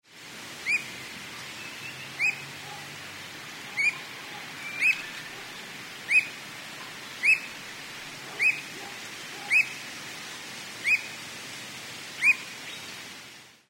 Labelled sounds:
Squirrel Cuckoo (Piaya cayana)
- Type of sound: call
- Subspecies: thermophila
- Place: Las Cumbres, Guatemala
- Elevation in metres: 1700
- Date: 2011-04-04 10:00